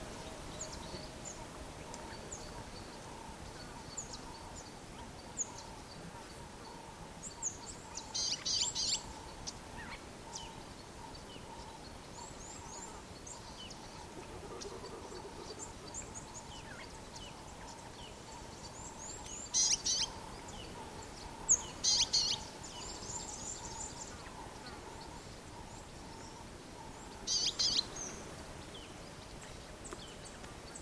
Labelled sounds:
White-bellied Sunbird (Cinnyris talatala)
- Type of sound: call
- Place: Brindavan River Camp, Zambezi River, Zambia
- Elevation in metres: 360
- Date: 2012-07-11 08:30